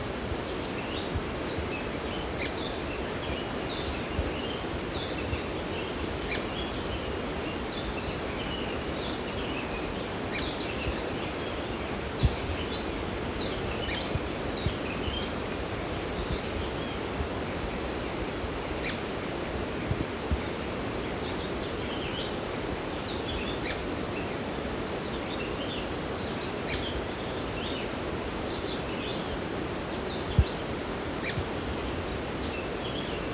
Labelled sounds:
Sulphur-bellied Tyrannulet (Mecocerculus minor)
- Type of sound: dawn song
- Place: Zamora-Chinchipe: Reserva Tapichalaca, near Q. Cristopher Parson, Ecuador
- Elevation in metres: 2100
- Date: 2004-02-05 06:16